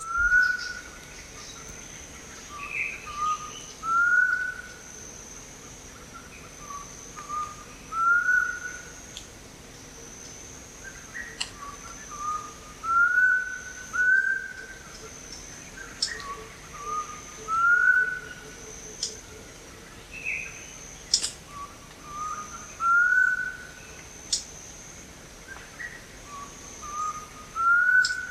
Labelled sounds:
Black Cuckoo (Cuculus clamosus)
- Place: Bakoumba, Lekoko, Haut-Ogooue, Gabon
- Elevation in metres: 550
- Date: 2021-01-30 09:56
- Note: Sounds like a bird of prey. I wonder about the African Fish Eagle (Haliaeetus vocifer) and the Palm-nut Vulture (Gypohierax angolensis) very common in the area